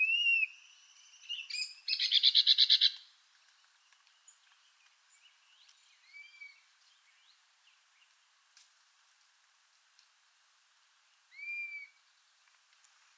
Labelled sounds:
Dusky-capped Flycatcher (Myiarchus tuberculifer)